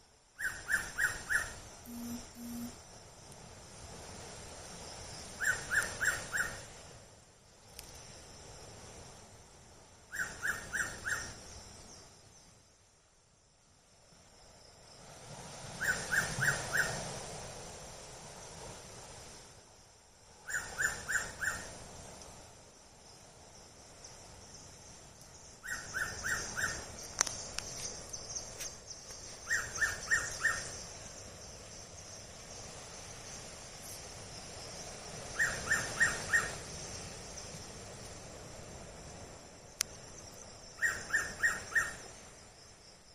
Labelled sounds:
Hooded Pitta (Pitta sordida)
- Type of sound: song